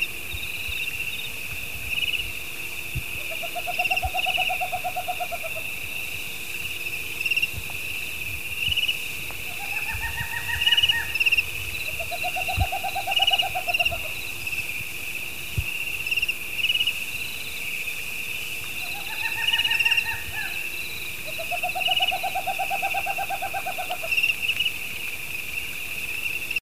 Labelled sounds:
Koepcke's Screech Owl (Megascops koepckeae)
- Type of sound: song